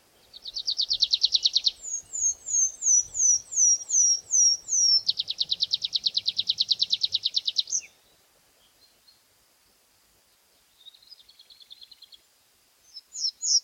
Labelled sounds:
Semicollared Flycatcher (Ficedula semitorquata)
- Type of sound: song